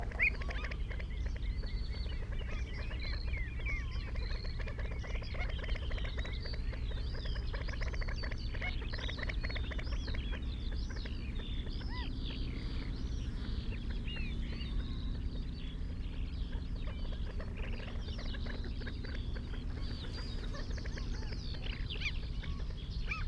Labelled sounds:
Pied Avocet (Recurvirostra avosetta)
- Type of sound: contact call
- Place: Morups Tånge, Hallands län, Sweden
- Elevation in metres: 0
- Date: 2015-06-12 16:00